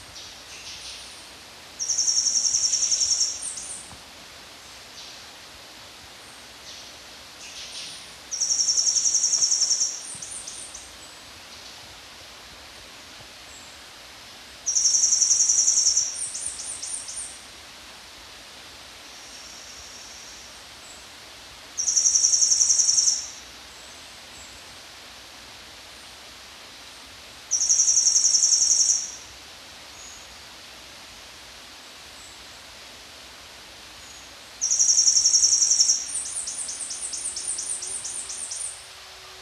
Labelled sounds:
Temminck's Seedeater (Sporophila falcirostris)
- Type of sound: song